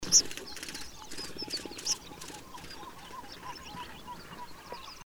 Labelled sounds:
Horned Lark (Eremophila alpestris)
- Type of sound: call
- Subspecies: brandti
- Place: Telmen Nuur, Mongolia
- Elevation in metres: 2170
- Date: 2013-05-25 21:18